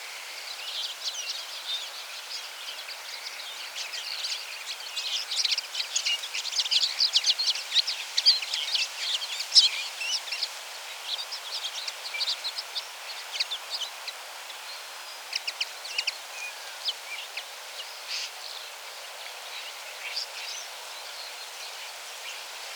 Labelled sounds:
Common Linnet (Linaria cannabina)
- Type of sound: call, flight call
- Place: Frankfurt am Main, Darmstadt, Hessen, Germany
- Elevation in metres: 190
- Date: 2020-10-07 15:00